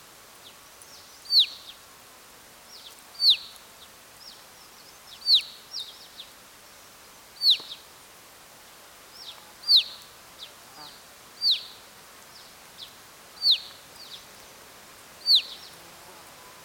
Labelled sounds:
Russet Sparrow (Passer cinnamomeus)
- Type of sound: call, song
- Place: Near Pangot, Uttarakhand, India
- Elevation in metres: 2300
- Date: 2017-02-14 10:30
- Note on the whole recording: The recording starts with what I presume is a male singing, and then at 0:29 other birds start calling too. There were roughly ten birds